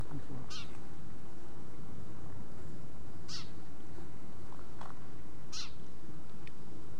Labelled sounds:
Iago Sparrow (Passer iagoensis)
- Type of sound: call
- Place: Cidade Vehla, Ribeira Grande de Santiago, Ribeira Grande de Santiago, Cape Verde
- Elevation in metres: 100
- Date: 2022-04-13 09:30